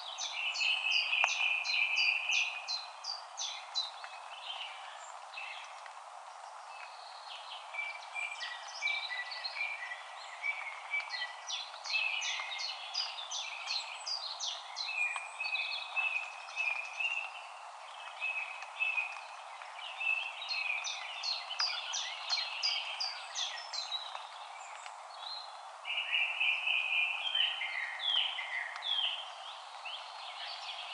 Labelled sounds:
Song Thrush (Turdus philomelos)
- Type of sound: song